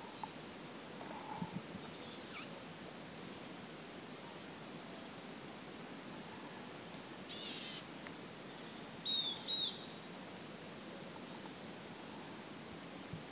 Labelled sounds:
White-browed Gnatcatcher (Polioptila bilineata)
- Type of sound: call